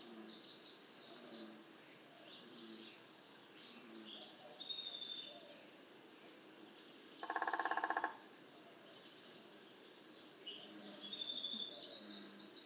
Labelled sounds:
Gila Woodpecker (Melanerpes uropygialis)